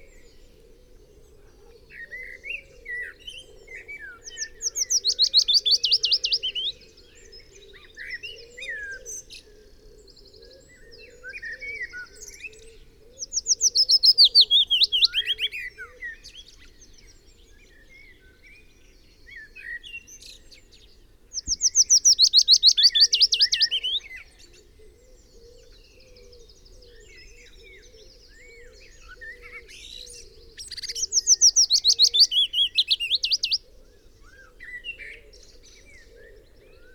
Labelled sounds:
Willow Warbler (Phylloscopus trochilus)
- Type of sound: song